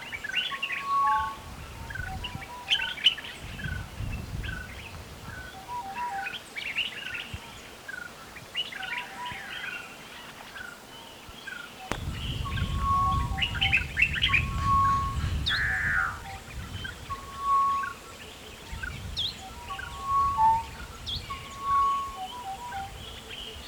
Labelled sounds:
Tropical Boubou (Laniarius major)
- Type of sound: song